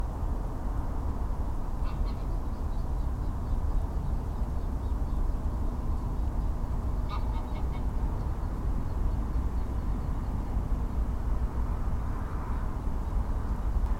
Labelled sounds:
Greylag Goose (Anser anser)
- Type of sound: nocturnal flight call
- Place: Jarrow, County Durham, Great Britain, United Kingdom
- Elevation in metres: 30
- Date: 2021-01-06 23:12